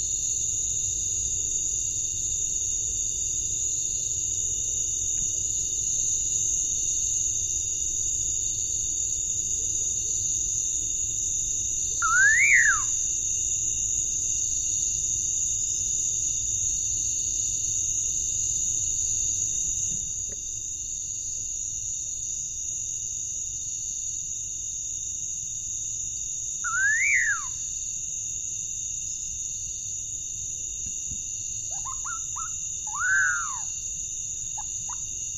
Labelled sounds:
Pauraque (Nyctidromus albicollis)
- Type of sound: song